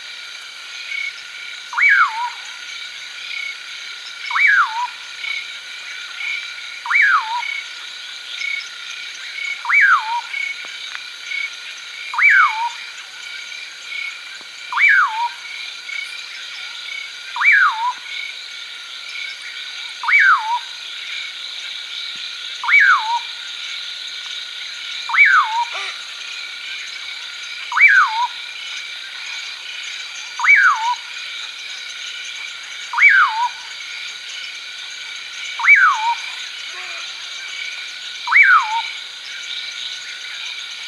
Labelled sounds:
Pauraque (Nyctidromus albicollis)
- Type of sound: song